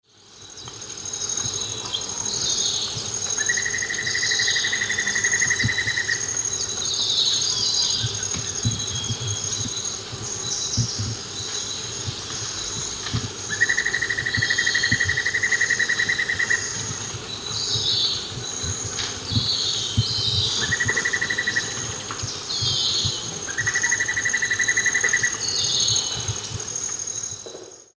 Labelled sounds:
White-necked Puffbird (Notharchus hyperrhynchus)
- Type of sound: song
- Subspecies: hyperrhynchus
- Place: Pichincha: Río Silanche N Simón Bolívar, Ecuador
- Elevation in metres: 450
- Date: 1996-10-15 10:20